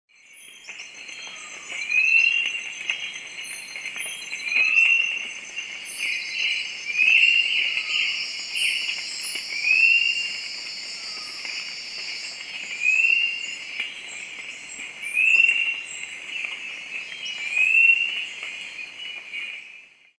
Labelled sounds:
Pale-vented Thrush (Turdus obsoletus)
- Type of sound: call
- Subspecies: parambanus
- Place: Esmeraldas: Playa de Oro, foothill zone ca. 7 km E of village, Río Santiago, Ecuador
- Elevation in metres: 450
- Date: 1997-06-22